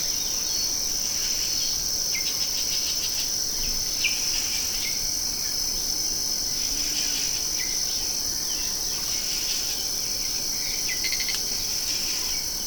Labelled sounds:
Bougainville Monarch (Monarcha erythrostictus)
- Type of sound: call
- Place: near Sisivi, Autonomous Region of Bougainville, Papua New Guinea
- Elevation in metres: 750
- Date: 2014-05-29 17:00
- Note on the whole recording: Pair seen in secondary forest/mixed agricultural land near village. Male appeared to be producing the sounds, the 'pishing'